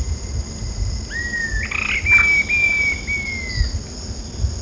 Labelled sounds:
Dusky-tailed Flatbill (Ramphotrigon fuscicauda)
- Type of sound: call
- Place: Cocha Cashu Biological Station, Manu National Park, Peru
- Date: 2001-08-25
- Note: Response to playback. Bird approached on playback. full song to playback; overlain with other species gving chack call?. Habitat: Evergreen lowland forest, Flood plain forest. Ref: CC4A399